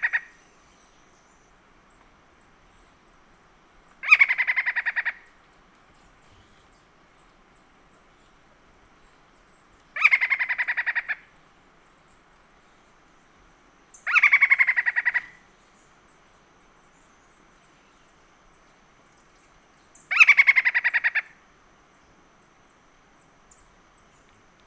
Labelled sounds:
Golden-headed Quetzal (Pharomachrus auriceps)
- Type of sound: call